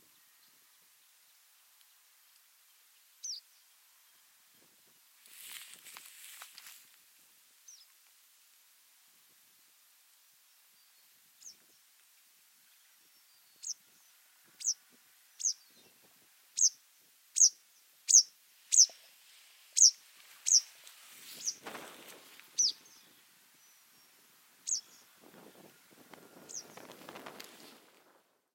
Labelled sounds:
Eastern Yellow Wagtail (Motacilla tschutschensis)
- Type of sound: call